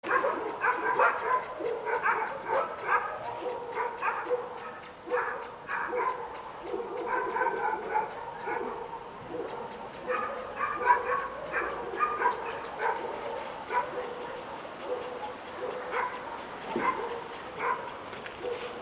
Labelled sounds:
Lesser Grey Shrike (Lanius minor)
- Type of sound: alarm call
- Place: Zhabagly, South Kazakhstan province, Kazakhstan
- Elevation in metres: 1700
- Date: 2014-05-13 16:30